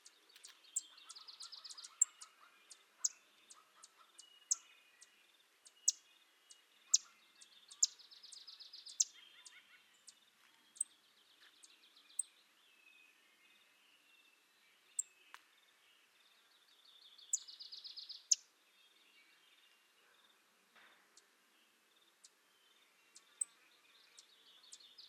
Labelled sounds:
Grace's Warbler (Setophaga graciae)
- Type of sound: call